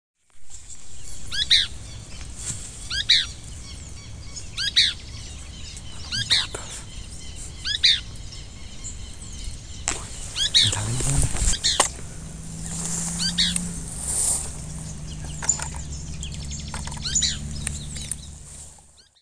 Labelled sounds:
Pale-breasted Spinetail (Synallaxis albescens)
- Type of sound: call
- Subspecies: insignis
- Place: Paso La Torre, Yumbo, Valle del Cauca, Colombia
- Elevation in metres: 950
- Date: 2020-11-27 09:30